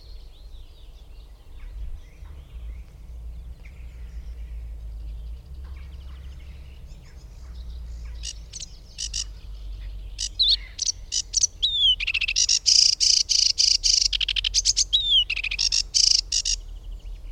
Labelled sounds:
Sedge Warbler (Acrocephalus schoenobaenus)
- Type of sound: song